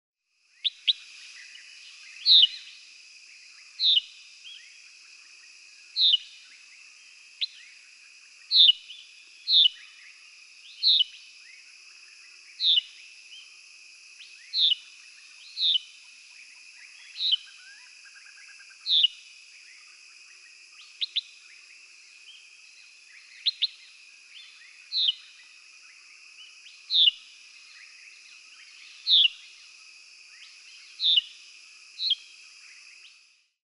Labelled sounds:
Red-whiskered Bulbul (Pycnonotus jocosus)
- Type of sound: call
- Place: Thattekad Bird Sanctuary--Urulanthanni, Idukki County, Kerala, India
- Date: 2017-04-11 7:00